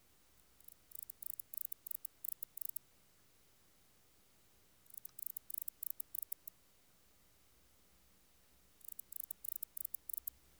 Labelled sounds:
Balkan Saw Bush-cricket (Barbitistes yersini)
- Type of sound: calling song
- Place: Trieste, E of Borgo Grotta Gigante, loc1, Italy
- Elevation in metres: 270
- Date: 1995-06-17 23:50